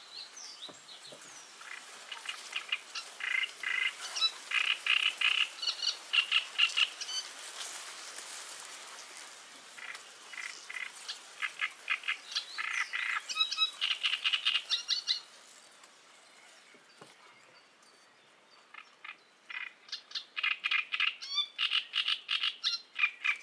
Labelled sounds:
Great Reed Warbler (Acrocephalus arundinaceus)
- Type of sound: song